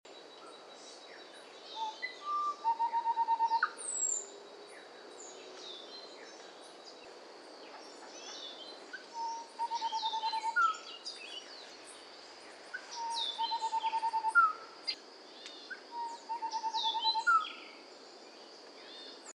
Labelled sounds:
Rufous-and-white Wren (Thryophilus rufalbus)
- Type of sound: song
- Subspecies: castanonotus
- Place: Boquete, Boquete District, Chiriquí Province, Panama
- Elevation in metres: 1400
- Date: 2019-06-29 17:00
- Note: On and near ground in scrubby second-growth forest. nesting in garden nearby